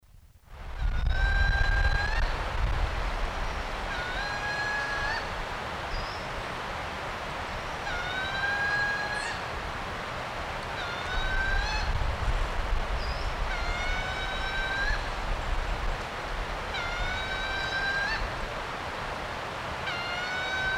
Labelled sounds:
Grey-breasted Mountain Toucan (Andigena hypoglauca)
- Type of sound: song
- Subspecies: hypoglauca
- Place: Finca La Carbonera (canon del rio Toche), Tolima, Colombia
- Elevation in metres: 2800
- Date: 1998-06-13 09:05